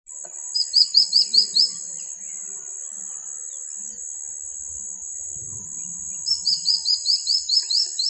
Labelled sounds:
Tropical Gnatcatcher (Polioptila plumbea)
- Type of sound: song
- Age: adult
- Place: Anapoima, Cundinamarca, Colombia
- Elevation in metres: 800
- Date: 2019-11-24 06:30